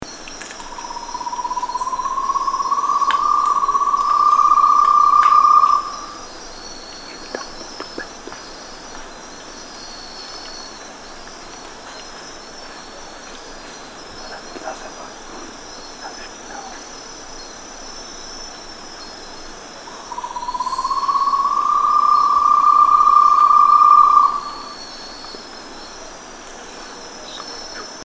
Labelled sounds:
Buff-fronted Owl (Aegolius harrisii)
- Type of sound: canto
- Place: Hotel Remanso, Guaramiranga-CE, Ceará, Brazil
- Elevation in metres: 850
- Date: 2016-11-30 19:30
- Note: habitat:Mata Úmida; recorder:Sony PCM-M10; microphone:Sennheiser ME-066; volume setting:7.; weather:Estrelado